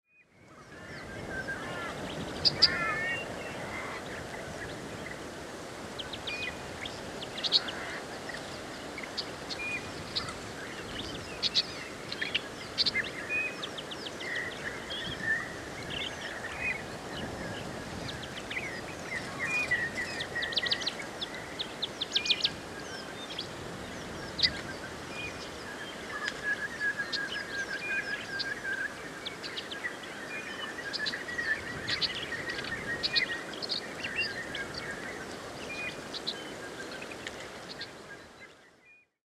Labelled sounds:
White-backed Swallow (Cheramoeca leucosterna)
- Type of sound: call
- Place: Paroo Darling National Park, New South Wales, Australia
- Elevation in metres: 120
- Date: 2021-10-03 09:30